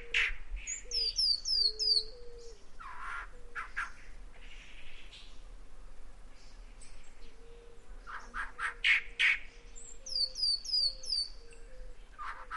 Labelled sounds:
Long-tailed Mockingbird (Mimus longicaudatus)
- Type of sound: song